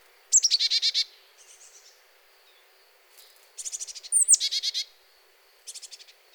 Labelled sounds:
Carolina Chickadee (Poecile carolinensis)
- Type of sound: call
- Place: Sewanee, Franklin County, Tennessee, United States
- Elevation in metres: 580
- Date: 2007-05-12 19:08
- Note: Burry calls: ps-tit de-de-de-de